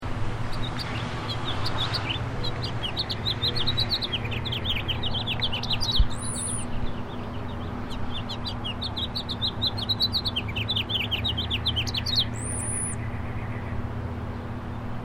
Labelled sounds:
House Finch (Haemorhous mexicanus)
- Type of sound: song
- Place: Tucson, Pima County, Arizona, United States
- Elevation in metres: 700
- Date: 2019-03-04 09:00
- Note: This male House Finch has been singing on territory for a week. After his song he makes a high pitch wheezing sound. He used to do this after every phrase. Now he only does it occasionally. There is 4 lanes of traffic running past this location. I ran a high pass filter on the audio recording to soften that a bit